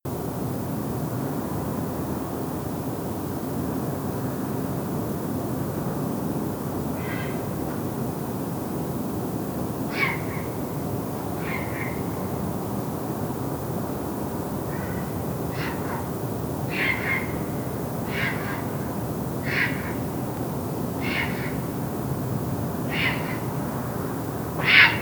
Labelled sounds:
Grey Heron (Ardea cinerea)
- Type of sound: flight call
- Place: Arnhem, Arnhem, Gelderland, Netherlands
- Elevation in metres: 10
- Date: 2019-10-13 02:44